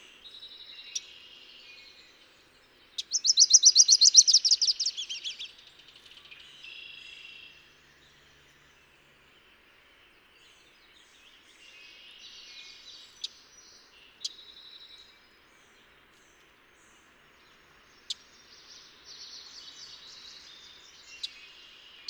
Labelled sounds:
Wilson's Warbler (Cardellina pusilla)